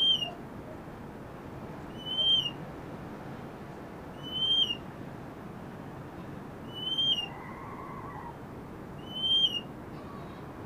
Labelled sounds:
Black-bellied Storm Petrel (Fregetta tropica)
- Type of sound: song